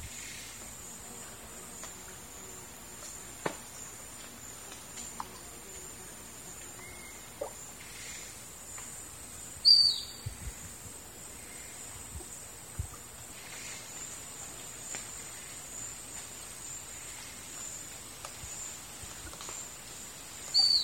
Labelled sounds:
Amazonian Scrub Flycatcher (Sublegatus obscurior)
- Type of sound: call